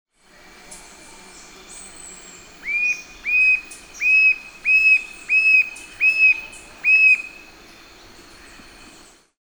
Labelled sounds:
Coppery-chested Jacamar (Galbula pastazae)
- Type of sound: call
- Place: Wildsumaco, 5km NW Guagua Sumaco, Napo, Ecuador
- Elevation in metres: 1450
- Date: 2011-01-29 9:50